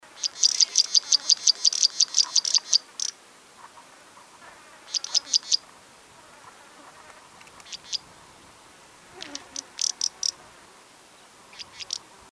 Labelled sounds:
Black-chested Prinia (Prinia flavicans)
- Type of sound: song
- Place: Onseepkans, Northern Cape, South Africa
- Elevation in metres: 380
- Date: 2017-09-14